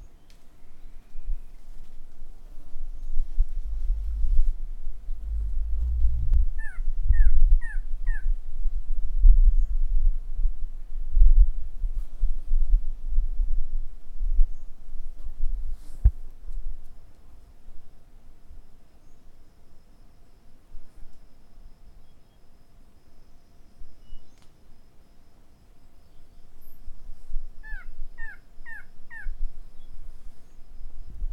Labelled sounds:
Uniform Antshrike (Thamnophilus unicolor)
- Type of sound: song